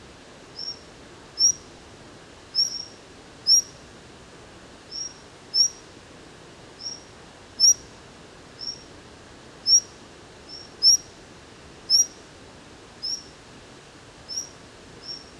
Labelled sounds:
Indian Blue Robin (Larvivora brunnea)